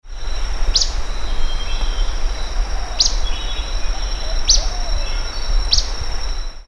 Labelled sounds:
Acadian Flycatcher (Empidonax virescens)
- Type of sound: call
- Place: Colombia Montezuma Peak Road, Pueblo Rico, Risaralda, W Andes - Tatama National Park, Colombia
- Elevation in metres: 1500
- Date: 2010-02-03 8:25